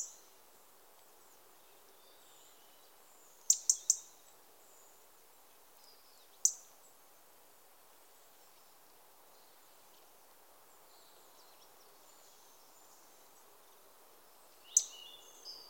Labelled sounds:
European Robin (Erithacus rubecula)
- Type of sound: song